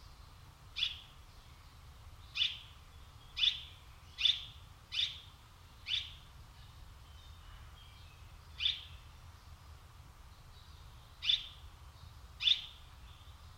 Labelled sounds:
Red-rumped Swallow (Cecropis daurica)